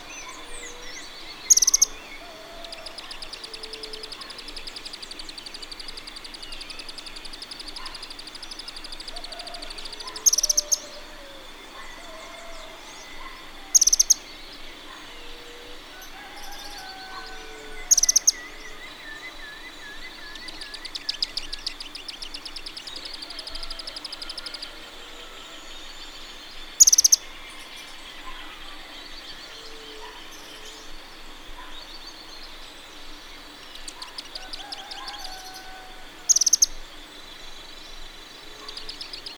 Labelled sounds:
White-crested Tyrannulet (Serpophaga subcristata)
- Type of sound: canto